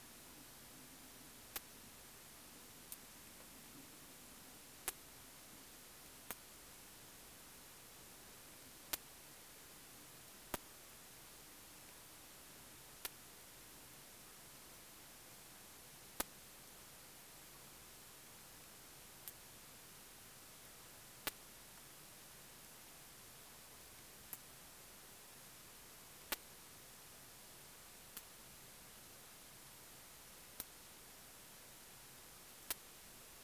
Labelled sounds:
Speckled Bush-cricket (Leptophyes punctatissima)
- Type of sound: calling song